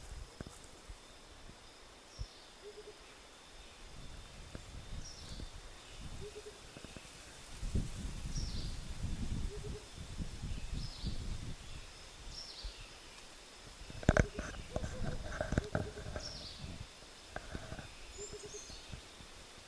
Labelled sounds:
Rufous Motmot (Baryphthengus martii)
- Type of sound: Song
- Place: TCU Research Station, Costa Rica
- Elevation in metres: 700
- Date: 2011-03-15 05:15